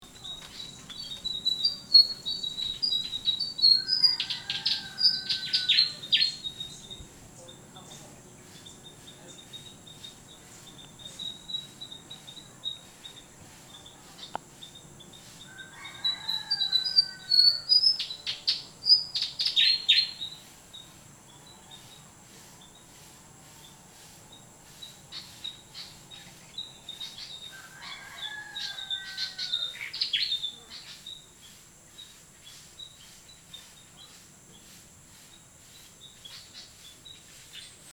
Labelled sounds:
Philippine Pied Fantail (Rhipidura nigritorquis)
- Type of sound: call, song
- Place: Mindanao; Zamboanga, Cabo Negro, Philippines
- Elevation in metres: 600
- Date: 2009-12-10
- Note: Previously published on AVoCet as AV8084. Certainty: 100%. ID determined by: seen. GPS: estimate